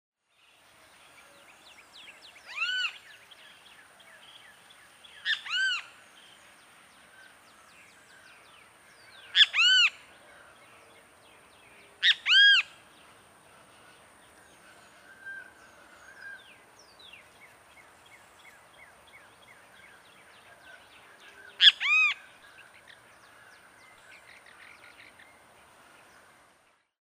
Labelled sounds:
Great Kiskadee (Pitangus sulphuratus)
- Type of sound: call
- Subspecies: texanus
- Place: Bentsen-Rio Grande SP, Texas, United States
- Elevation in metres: 40
- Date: 2015-05-13 08:41